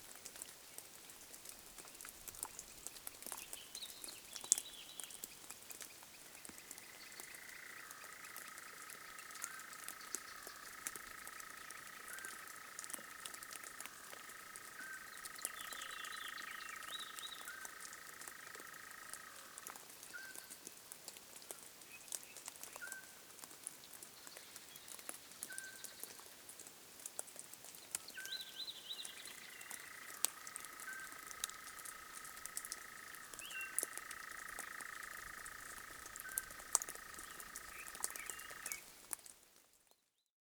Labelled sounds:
European Nightjar (Caprimulgus europaeus)
- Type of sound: song